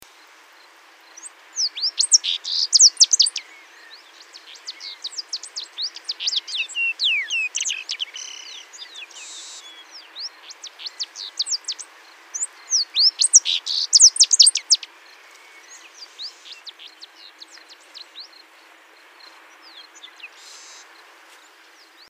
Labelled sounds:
Chestnut-throated Seedeater (Sporophila telasco)
- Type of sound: song
- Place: Lagunas de Mejia, Arequipa, Peru
- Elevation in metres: 5
- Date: 2009-11-14 09:10